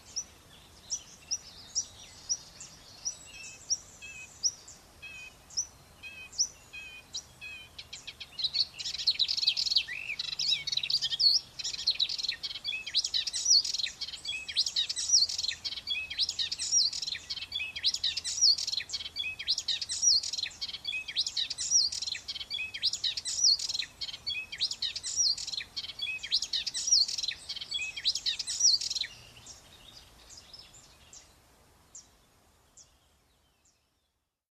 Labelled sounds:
Melodious Warbler (Hippolais polyglotta)